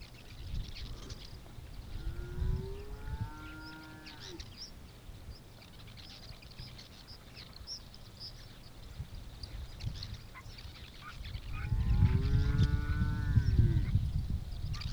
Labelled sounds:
South African Cliff Swallow (Petrochelidon spilodera)
- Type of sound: call